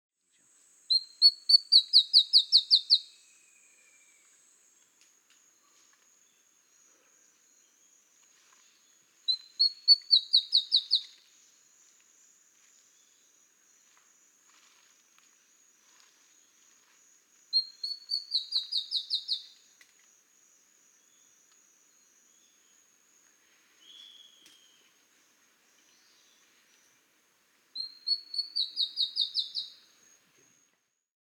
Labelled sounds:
Dull-mantled Antbird (Sipia laemosticta)
- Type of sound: song
- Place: Ibe Igar trail, Nusagandi, Panama
- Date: 2015-02-22 8:00